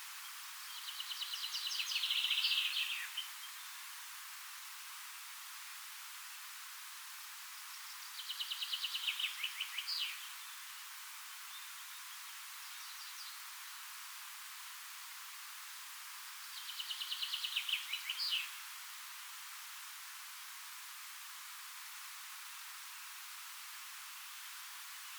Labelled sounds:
Common Chaffinch (Fringilla coelebs)
- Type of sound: song